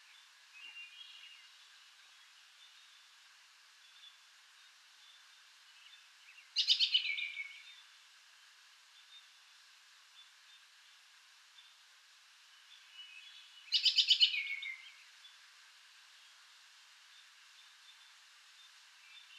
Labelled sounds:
American Robin (Turdus migratorius)
- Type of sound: call